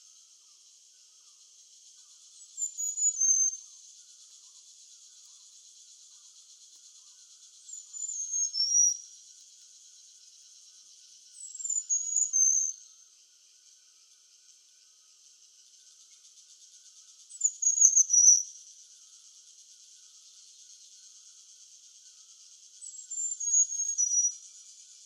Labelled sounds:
Small Niltava (Niltava macgrigoriae)
- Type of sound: song